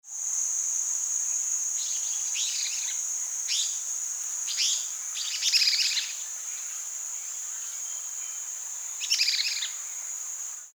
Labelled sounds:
Red-bellied Paradise Flycatcher (Terpsiphone rufiventer)
- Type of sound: call
- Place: Kirimia, Semuliki National Park, Bundibugyo, Western Region, Uganda
- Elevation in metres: 700
- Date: 2015-03-09 11:36
- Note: Same individual featured in XC288316. Habitat: primary evergreen forest